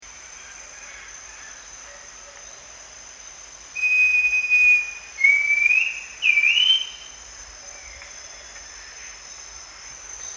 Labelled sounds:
Brown-winged Schiffornis (Schiffornis turdina)
- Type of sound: song
- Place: Sabalillo, Loreto, Peru
- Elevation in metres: 100